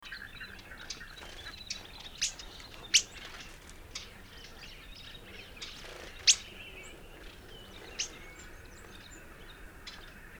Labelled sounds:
Green-winged Pytilia (Pytilia melba)
- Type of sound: call
- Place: Afar Plains, Ethiopia
- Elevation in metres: 950
- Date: 2014-12-22 08:00
- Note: natural vocalization; calls from a single male bird perched in a large brush pile in a tall riparian corridor through open plains